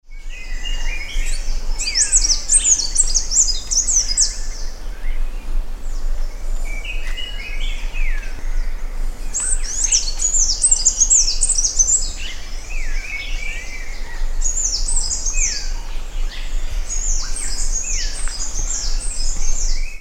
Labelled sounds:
Crimson-backed Sunbird (Leptocoma minima)
- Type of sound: song
- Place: Molem National Park, Goa, India
- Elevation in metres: 100
- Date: 2015-03-06 11:00
- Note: Recorded inside Backwoods Camp where this species is plentiful. Just "normalised" in Soundforge. No other processing done to original sound track except conversion to MP3